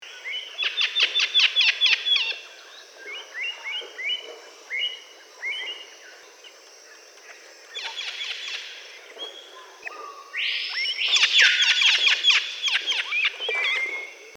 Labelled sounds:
Red-fan Parrot (Deroptyus accipitrinus)
- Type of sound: call
- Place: Cristalino Jungle Lodge, MT, Brazil
- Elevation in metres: 250
- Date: 2009-08-27 14:50